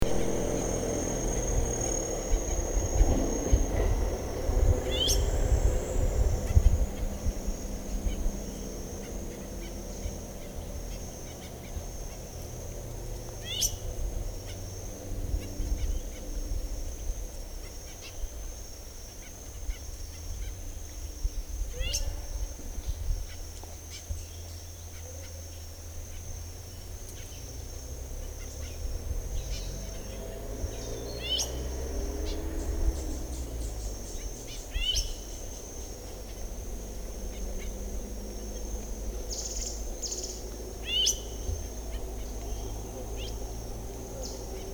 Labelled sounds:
Olive Bulbul (Iole viridescens)
- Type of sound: call
- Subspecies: lekhakuni
- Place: Khao Laem National Park, Tambon Chalae, Amphoe Thong Pha Phum, Chang Wat Kanchanaburi, Thailand
- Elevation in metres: 340
- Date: 2013-01-03 16:30